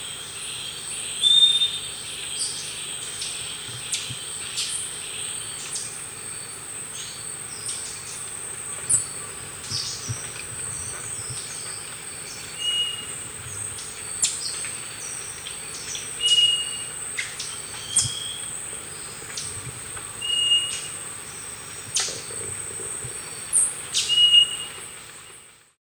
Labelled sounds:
Stripe-throated Wren (Cantorchilus leucopogon)
- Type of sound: call